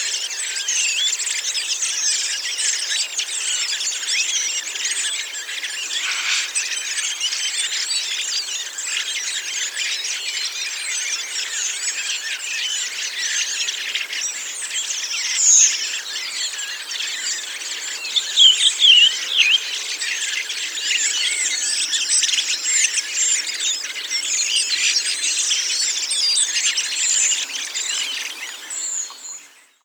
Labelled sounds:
Redwing (Turdus iliacus)
- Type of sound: song